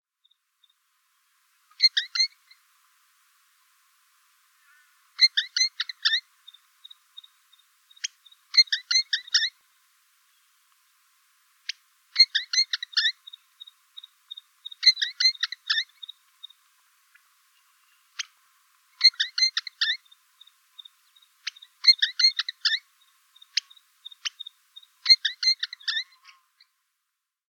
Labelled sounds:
Quailfinch (Ortygospiza atricollis)
- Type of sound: call
- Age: adult
- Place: Maquassi Hills Local Municipality (near Witpoort), Southern DC, North West, South Africa
- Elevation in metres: 1400
- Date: 2020-12-18 11:30
- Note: Flock drinking on ground on open muddy area next to large dam